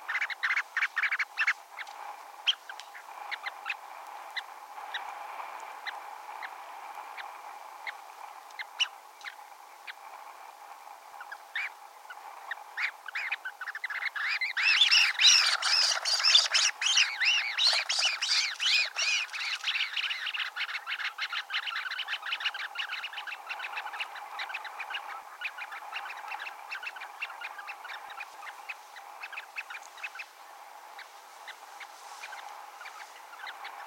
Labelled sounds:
Red Phalarope (Phalaropus fulicarius)